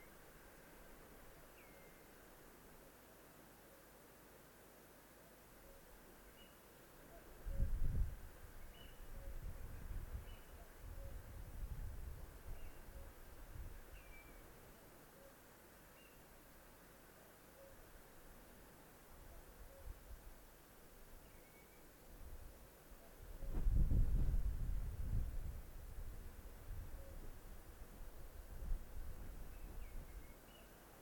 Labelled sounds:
Common Redshank (Tringa totanus)
- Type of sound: nocturnal flight call
- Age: adult
- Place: Rùm, Highland Council, Scotland, United Kingdom
- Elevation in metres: 10
- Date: 2021-04-28 02:12